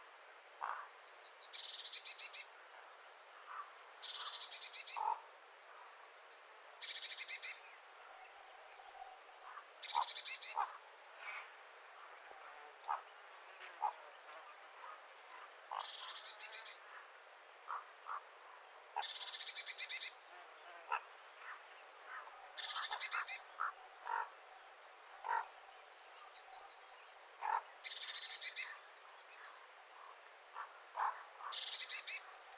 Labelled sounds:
Yellowhammer (Emberiza citrinella)
- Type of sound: song